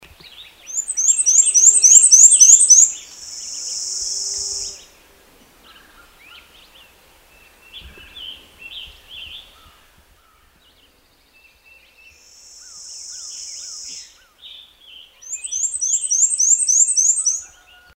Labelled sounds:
Black-and-white Warbler (Mniotilta varia)
- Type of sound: Song
- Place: Foothills Parkway, Walland, Tennessee, United States
- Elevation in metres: 1000
- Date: 2012-05-06
- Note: From a fairly close bird in open deciduous and pine forest with a Rhododendron understory